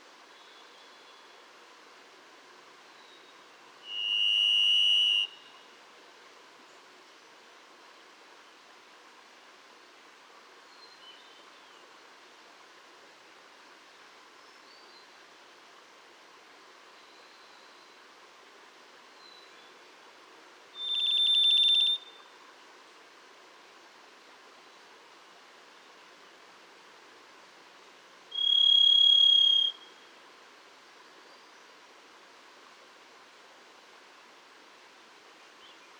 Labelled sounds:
Varied Thrush (Ixoreus naevius)
- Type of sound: song